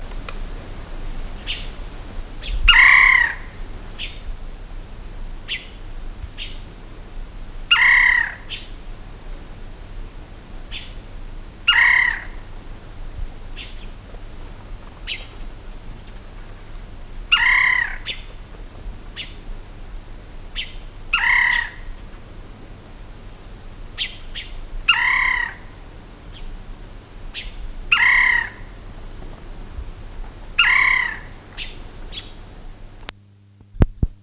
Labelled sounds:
Lineated Woodpecker (Dryocopus lineatus)
- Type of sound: call
- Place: Bilsa Research Station, Ecuador
- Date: 2002-10-09 14:30
- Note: Perch height 25 m. Distance to mike: 35 m. series of calls given by one of a pair. Habitat: Evergreen foothill forest. Ref: ECU05B140